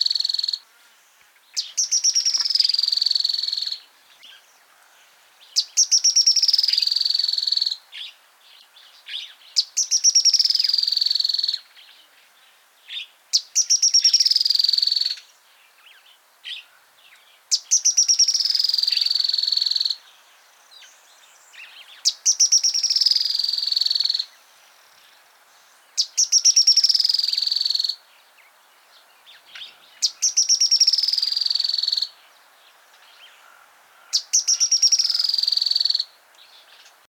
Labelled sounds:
Namaqua Warbler (Phragmacia substriata)
- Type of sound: song